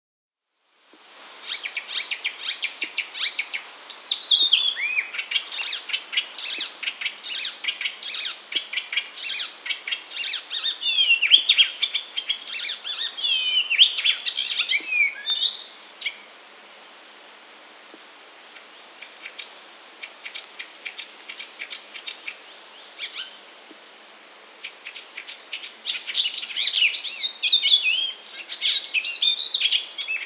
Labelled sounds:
Icterine Warbler (Hippolais icterina)
- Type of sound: song
- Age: adult
- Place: Tammela, Forssa sub-region, Tavastia Proper, Finland
- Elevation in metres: 100
- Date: 2019-05-28 18:57